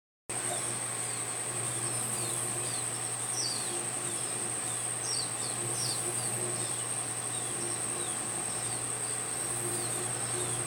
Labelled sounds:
Scaly-breasted Munia (Lonchura punctulata)
- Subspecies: topela
- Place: Jiji Township (near Jiji), Nantou County, Taiwan
- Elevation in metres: 240
- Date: 2022-06-24 12:00